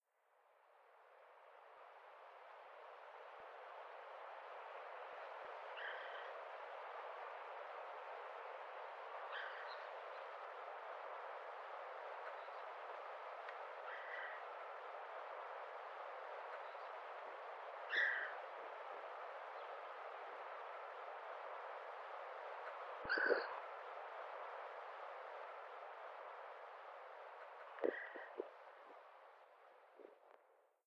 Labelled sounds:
Pallid Harrier (Circus macrourus)
- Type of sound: song
- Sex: male
- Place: Finsterwolde, Oldambt, Groningen, Netherlands
- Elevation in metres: 0
- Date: 2014-05-16 12:31